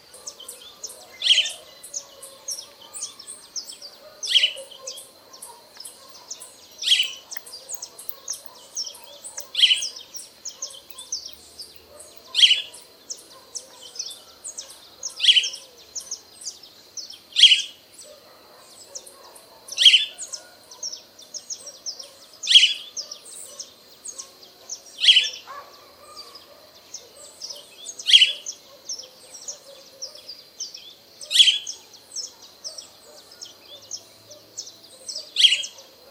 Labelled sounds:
Boat-billed Flycatcher (Megarynchus pitangua)
- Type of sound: call
- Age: adult
- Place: Reserva do Setor Sítio de Recreio Caraíbas-Goiânia, Goiás, Brazil
- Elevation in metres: 750
- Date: 2022-03-01 6:04